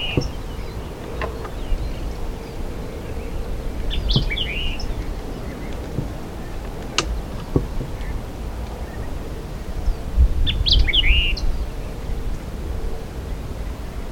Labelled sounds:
White-eyed Vireo (Vireo griseus)
- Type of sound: song